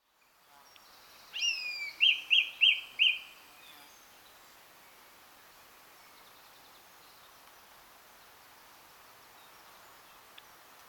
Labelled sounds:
Song Thrush (Turdus philomelos)
- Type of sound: song
- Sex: male
- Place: Great Britain, Dumfries and Galloway, Scotland, United Kingdom
- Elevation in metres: 50
- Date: 2021-07-10 11:00